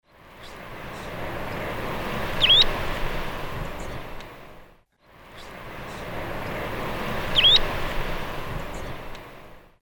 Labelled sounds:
Semipalmated Plover (Charadrius semipalmatus)
- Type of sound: call
- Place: Guayas: "Ecuasal", near Salinas, Santa Elena Peninsula, Ecuador
- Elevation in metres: 10